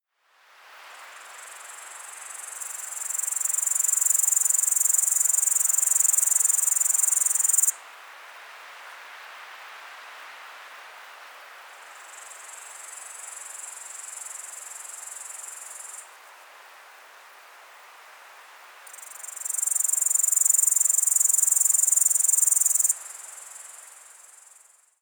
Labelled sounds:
Upland Green Bush-cricket (Tettigonia cantans)
- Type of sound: calling song
- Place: Saint-Julien-en-Beauchêne, Hautes-Alpes, Provence-Alpes-Côte d'Azur, France
- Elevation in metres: 1700
- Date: 2015-07-18 17:30